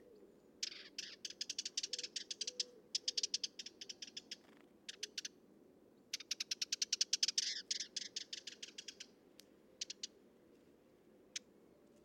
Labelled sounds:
Sardinian Warbler (Curruca melanocephala)
- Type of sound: alarm call
- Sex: female
- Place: Bernalda, Provincia di Matera, Basilicata, Italy
- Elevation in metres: 10
- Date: 2016-07-26 06:30